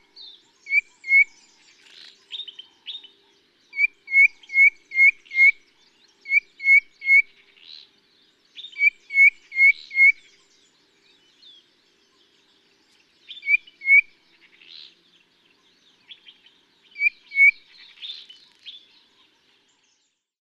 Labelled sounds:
Cape Batis (Batis capensis)
- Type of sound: song